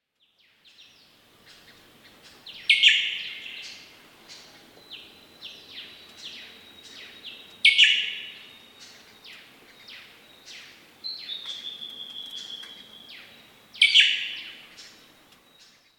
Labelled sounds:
Crescent Honeyeater (Phylidonyris pyrrhopterus)
- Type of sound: call
- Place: Newnes Plateau, New South Wales, Australia
- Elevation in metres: 1100
- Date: 2013-08-31 18:00